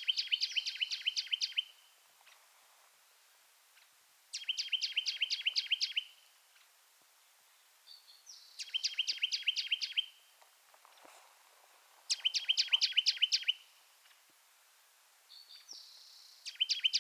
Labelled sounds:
Juniper Titmouse (Baeolophus ridgwayi)